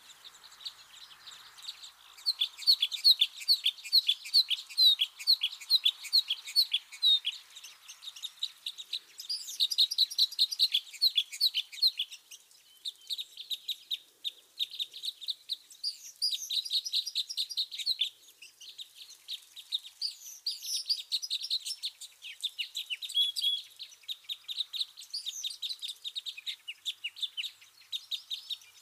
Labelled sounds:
Red Crossbill (Loxia curvirostra)